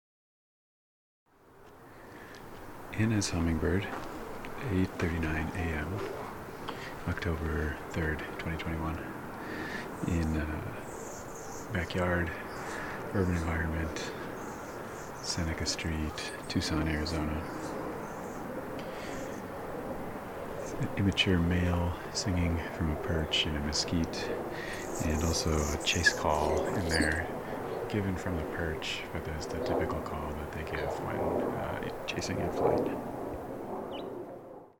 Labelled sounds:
Anna's Hummingbird (Calypte anna)
- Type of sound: song